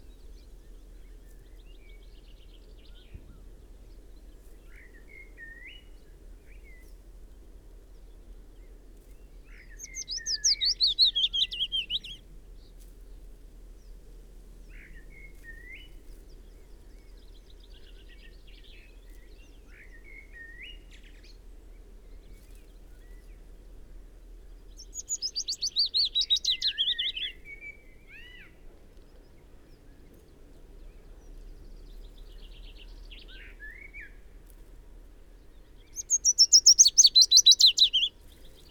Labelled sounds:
Willow Warbler (Phylloscopus trochilus)
- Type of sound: song